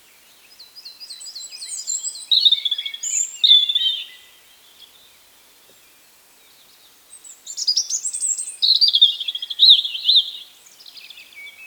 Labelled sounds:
European Robin (Erithacus rubecula)
- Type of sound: song